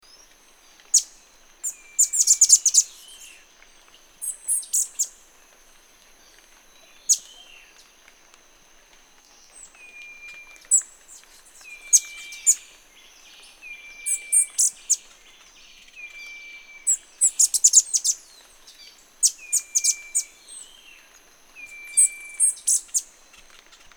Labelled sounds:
Yellow-green Tanager (Bangsia flavovirens)
- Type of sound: call, song
- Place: La Union Road, 6.5 km NW of Alto Tambo, Esmeraldas, Ecuador
- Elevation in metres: 680
- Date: 2011-07-31 07:30